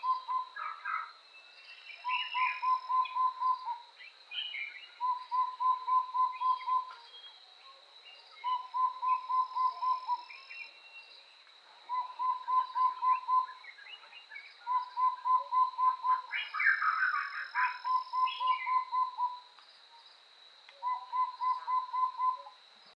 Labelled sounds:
White-spotted Flufftail (Sarothrura pulchra)
- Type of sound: song